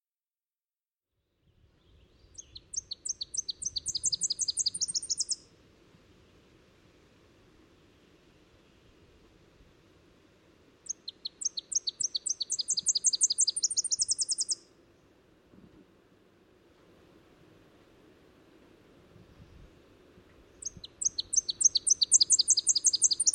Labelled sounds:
Tennessee Warbler (Leiothlypis peregrina)
- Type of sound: song
- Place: Fraser-Fort George C, Fraser-Fort George, British Columbia, Canada
- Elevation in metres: 850
- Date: 2018-06-01 14:30
- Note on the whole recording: Bird calling roadside just over eye level in thick willows